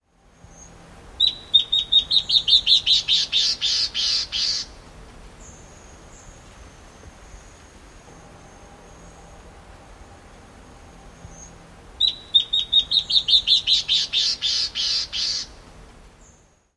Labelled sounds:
Guianan Warbling Antbird (Hypocnemis cantator)
- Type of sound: call
- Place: La Escalera, Bolívar, Venezuela
- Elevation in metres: 1400
- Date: 2015-02-09 06:30